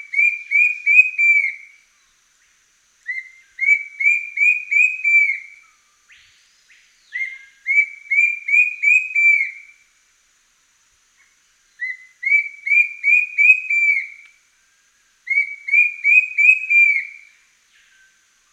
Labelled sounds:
Citron-bellied Attila (Attila citriniventris)
- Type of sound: song